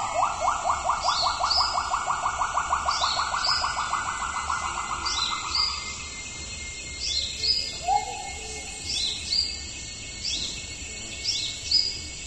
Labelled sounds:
Brown-throated Sunbird (Anthreptes malacensis)